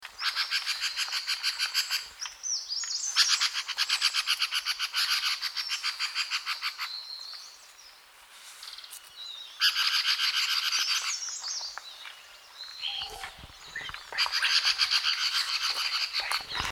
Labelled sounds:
Rusty-cheeked Scimitar Babbler (Erythrogenys erythrogenys)
- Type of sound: call
- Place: Sattal, Nainital, Uttarakhand, India
- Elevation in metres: 1300
- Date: 2016-04-09 08:30